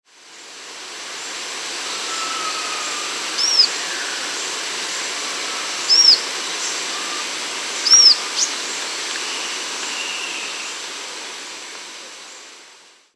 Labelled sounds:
Ruby-cheeked Sunbird (Chalcoparia singalensis)
- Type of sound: call
- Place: Poring Hot Springs, Sabah, Borneo, Malaysia
- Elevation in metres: 460
- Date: 2014-01-08 09:02